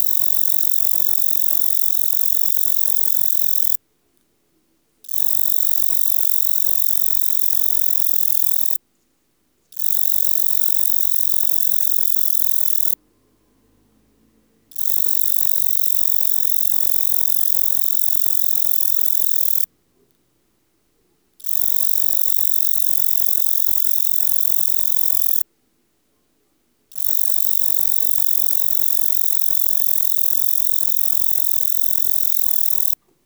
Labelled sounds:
Roesel’s Bush-cricket (Roeseliana roeselii)
- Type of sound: calling song